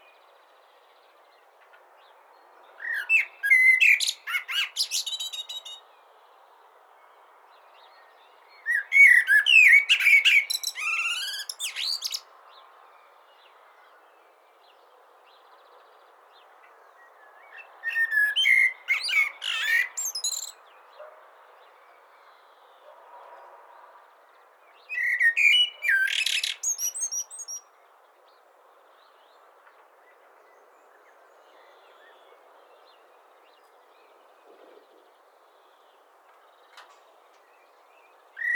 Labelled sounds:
Common Blackbird (Turdus merula)
- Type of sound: song